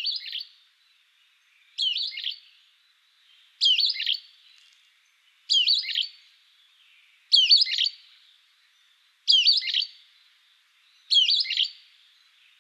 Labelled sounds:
Sulphur-bellied Flycatcher (Myiodynastes luteiventris)
- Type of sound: dawn song